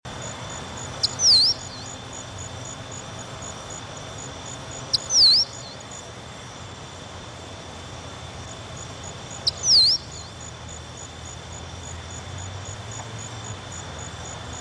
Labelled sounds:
Spot-tailed Nightjar (Hydropsalis maculicaudus)
- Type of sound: song
- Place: 7 km S Barinas, Barinas, Venezuela
- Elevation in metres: 170
- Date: 1985-02-16 20:00
- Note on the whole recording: Calling from ash and soot-covered bare soil in recently burned savannah